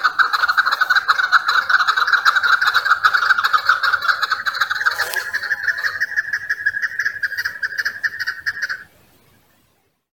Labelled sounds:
Chukar Partridge (Alectoris chukar)
- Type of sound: song